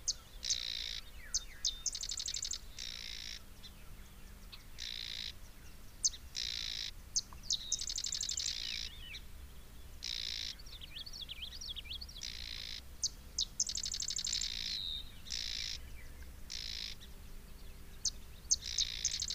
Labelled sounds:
Sedge Wren (Cistothorus stellaris)